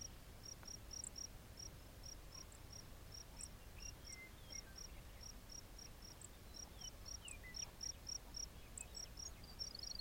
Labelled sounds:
Baird's Sparrow (Centronyx bairdii)